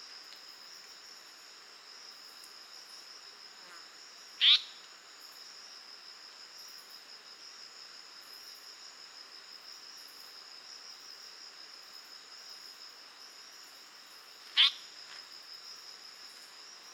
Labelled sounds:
Japanese Paradise Flycatcher (Terpsiphone atrocaudata)
- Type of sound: call and song